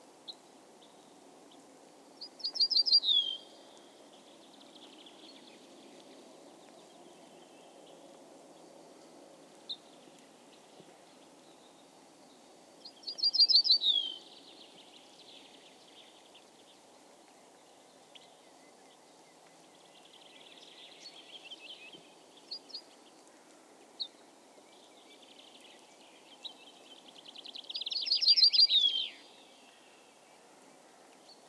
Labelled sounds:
Ortolan Bunting (Emberiza hortulana)
- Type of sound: call, song
- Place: Stöcke, Umeå, Västerbottens län, Sweden
- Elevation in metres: 50
- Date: 2017-05-18 08:00